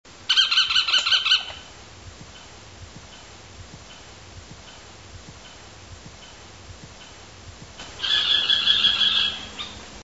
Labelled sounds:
White-eyed Foliage-gleaner (Automolus leucophthalmus)
- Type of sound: song
- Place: Caraca Monastery, Minas Gerais, Brazil
- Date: 1997-09-23